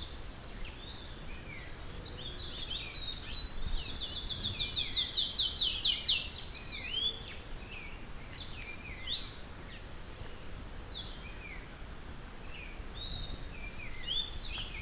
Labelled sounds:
Buff-rumped Warbler (Myiothlypis fulvicauda)
- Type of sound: song